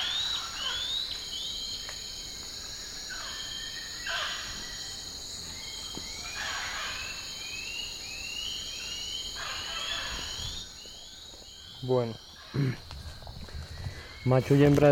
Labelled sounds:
Common Scale-backed Antbird (Willisornis poecilinotus)